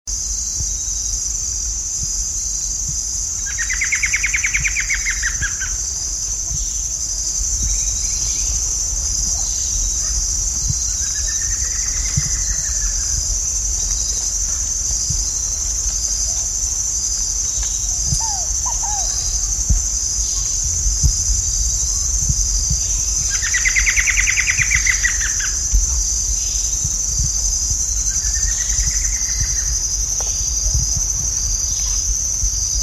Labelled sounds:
Large-billed Antwren (Herpsilochmus longirostris)
- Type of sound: song
- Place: Hyacinth Valley camp, Piaui, Brazil
- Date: 2001-06-18 8:20
- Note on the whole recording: male song, before and after playback